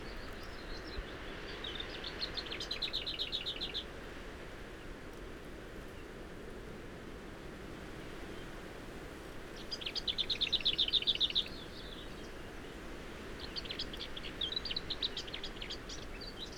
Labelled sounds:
Lesser Whitethroat (Curruca curruca)
- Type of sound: song
- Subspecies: curruca
- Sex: male
- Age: adult
- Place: Ryedale District (near Helperthorpe), North Yorkshire, England, United Kingdom
- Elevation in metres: 80
- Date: 2020-05-23 07:57